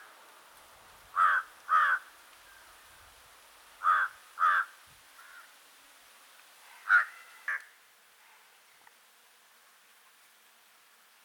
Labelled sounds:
Indian Jungle Crow (Corvus culminatus)
- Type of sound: call